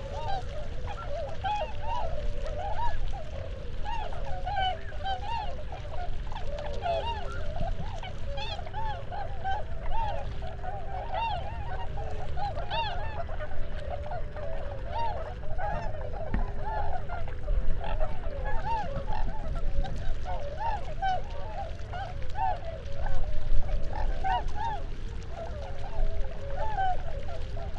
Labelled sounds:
Tundra Swan (Cygnus columbianus)
- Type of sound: call